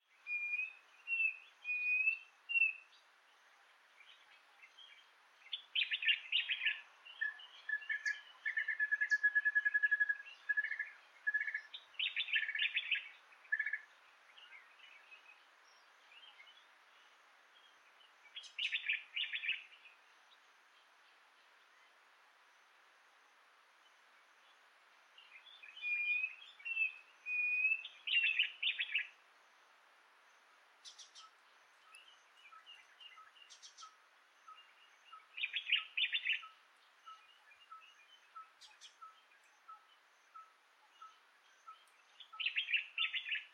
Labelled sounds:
Klaas's Cuckoo (Chrysococcyx klaas)
- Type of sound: song
- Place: Diembéring (dunes), Oussouye, Casamance, Senegal
- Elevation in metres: 5
- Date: 2016-10-14 18:30